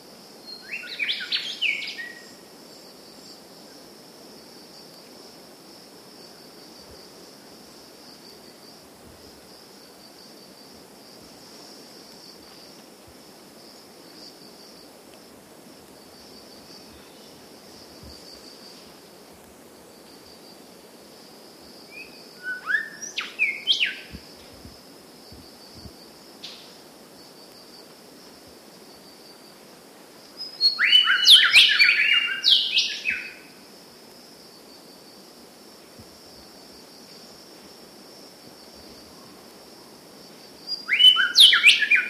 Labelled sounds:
Yellow-throated Whistler (Pachycephala macrorhyncha)
- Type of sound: song